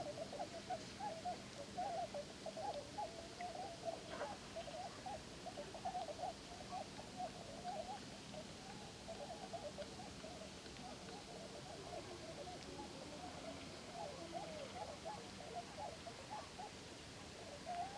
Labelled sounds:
Tundra Swan (Cygnus columbianus)
- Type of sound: nocturnal flight call